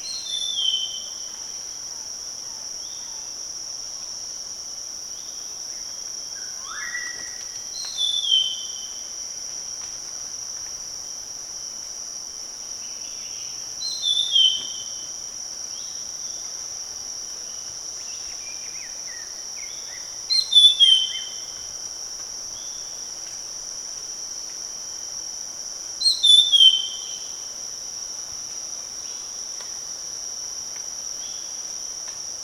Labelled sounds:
Malayan Black-capped Babbler (Pellorneum nigrocapitatum)
- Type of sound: song